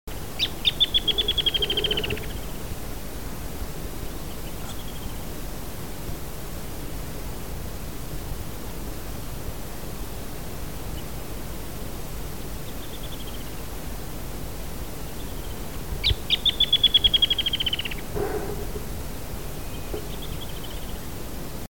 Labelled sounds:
Creamy-crested Spinetail (Cranioleuca albicapilla)
- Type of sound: song
- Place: Bosque Ampay, Apurimac, Peru
- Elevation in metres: 3300